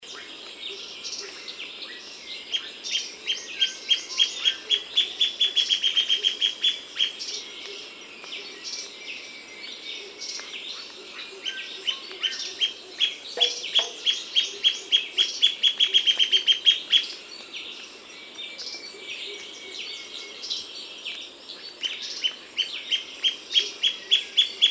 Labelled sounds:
Lesser Woodcreeper (Xiphorhynchus fuscus)
- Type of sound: song
- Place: Ubatuba, SP. Fazenda Angelim, Brazil
- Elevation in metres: 30
- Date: 2004-10-25 05:30